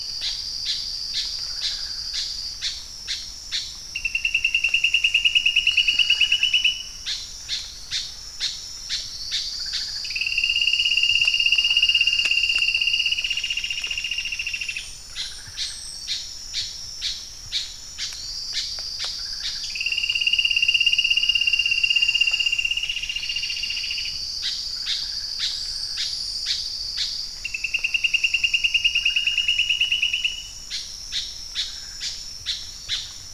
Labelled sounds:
Trilling Gnatwren (Ramphocaenus melanurus)
- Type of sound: call, song
- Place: Carajás, Aguas Claras area, Pará, Brazil
- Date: 2005-01-20 09:00
- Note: ID certainty 100%. (Archiv. tape 356 side B track 18 seq. A)